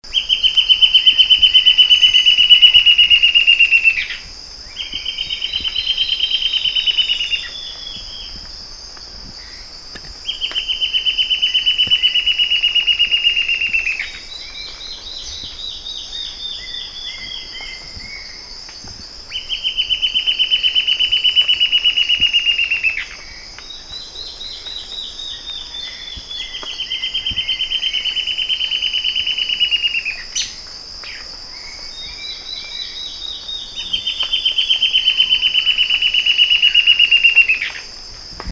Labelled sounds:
White-browed Antbird (Myrmoborus leucophrys)
- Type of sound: song
- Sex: male
- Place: Canaã dos Carajás, Canaã dos Carajás, Pará, Brazil
- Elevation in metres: 240
- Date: 2015-02-01 08:00